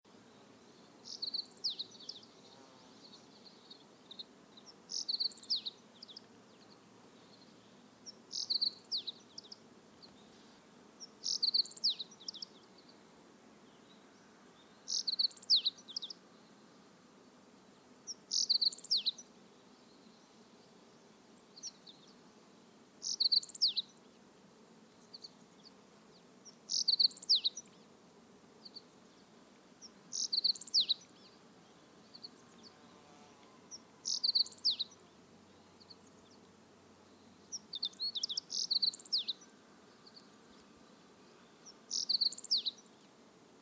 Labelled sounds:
Meadow Bunting (Emberiza cioides)
- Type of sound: song
- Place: Chilgok-gun, Gyeongsangbuk-do, South Korea
- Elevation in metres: 260
- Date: 2017-04-16 08:30